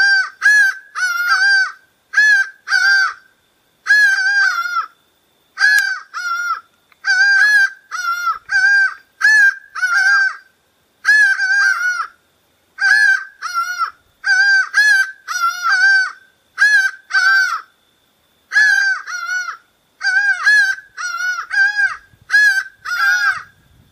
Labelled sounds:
Laughing Falcon (Herpetotheres cachinnans)
- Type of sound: song